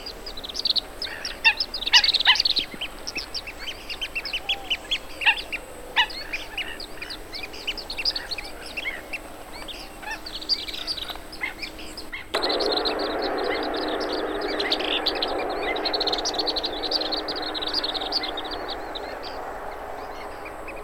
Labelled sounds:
Collared Plover (Charadrius collaris)
- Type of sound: call
- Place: Chichiriviche area, Falcon, Venezuela
- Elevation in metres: 0
- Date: 1996-06-21 15:00
- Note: ID certainty 100%. (Archiv. tape 20 side A track 17 seq. A)